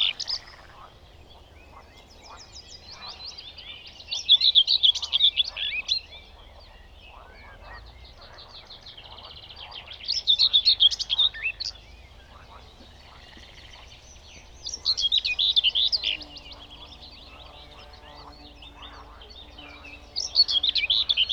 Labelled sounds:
Common Whitethroat (Curruca communis)
- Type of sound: song